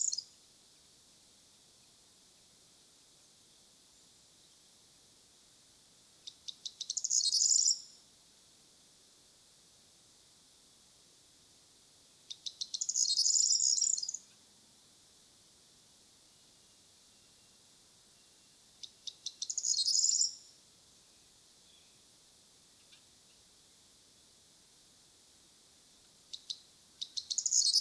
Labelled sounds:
Corn Bunting (Emberiza calandra)
- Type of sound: song